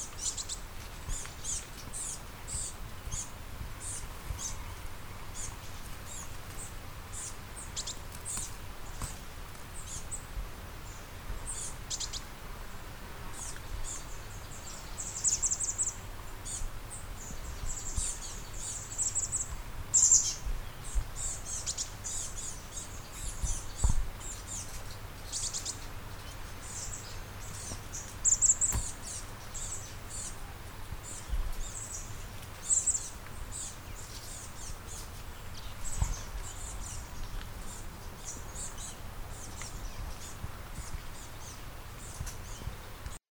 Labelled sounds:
Chestnut-backed Chickadee (Poecile rufescens)
- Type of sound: call